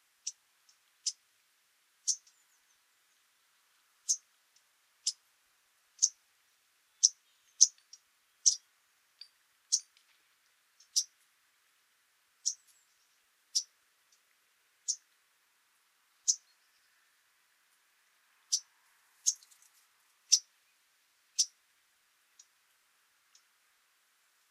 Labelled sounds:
Cetti's Warbler (Cettia cetti)
- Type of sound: call